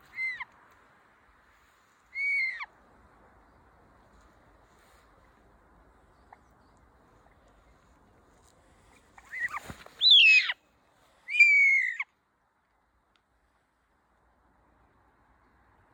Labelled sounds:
Golden Pheasant (Chrysolophus pictus)
- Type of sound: call
- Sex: male
- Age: juvenile
- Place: Thetford Forest, Suffolk, England, United Kingdom
- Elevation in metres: 40
- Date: 2022-06-27 8:43
- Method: in the hand
- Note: Wild bird from a naturalised population. Private location, hence pin centred on a random place within 30 miles. Bird handled as part of a fully-licensed scientific project. No edits